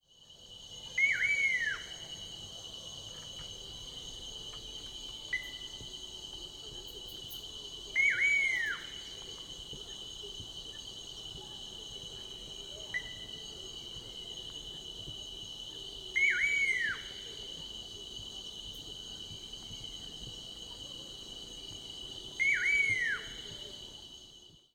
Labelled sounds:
Great Eared Nightjar (Lyncornis macrotis)
- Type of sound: song
- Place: Cat Tien - grassland area, Vietnam
- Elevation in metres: 120
- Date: 2019-12-27 18:00